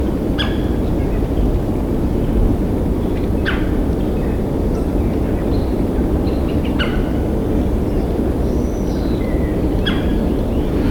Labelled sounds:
Red-bellied Woodpecker (Melanerpes carolinus)
- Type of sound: call
- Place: Michigan, Belle Isle, United States
- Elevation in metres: 175
- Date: 2007-02-07